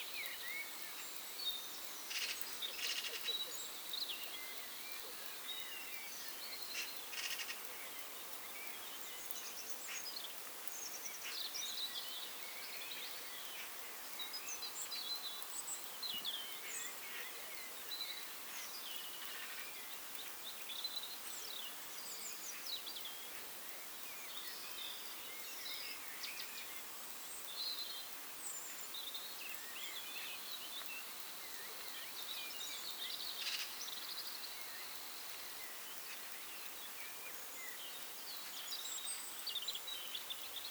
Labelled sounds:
Savi's Warbler (Locustella luscinioides)